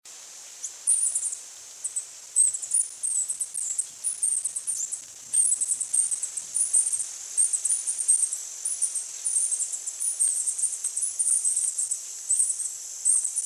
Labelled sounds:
Red-necked Tanager (Tangara cyanocephala)
- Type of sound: call,begging call
- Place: Estação Ecológica de Murici, Murici, Alagoas, Brazil
- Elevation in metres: 600
- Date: 2017-04-15 10:40
- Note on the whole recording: DCB 732-17